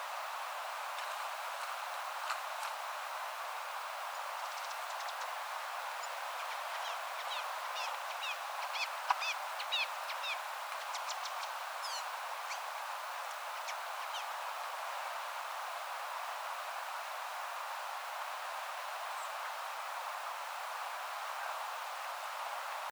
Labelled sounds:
Golden-backed Mountain Tanager (Cnemathraupis aureodorsalis)